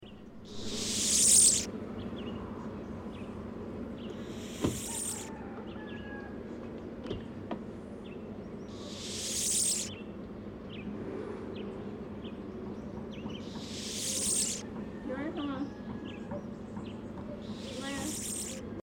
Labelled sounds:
Bananaquit (Coereba flaveola)
- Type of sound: song
- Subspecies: barbadensis
- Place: Durants, Saint James, Barbados
- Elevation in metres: 30
- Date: 2019-08-31 09:30